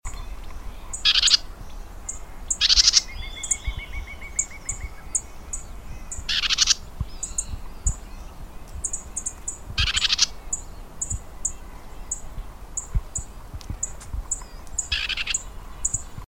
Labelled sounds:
House Wren (Troglodytes aedon)
- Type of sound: call
- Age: adult
- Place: Pedder Bay, Metchosin, Vancouver Island, BC, Canada
- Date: 2012-07-25 06:32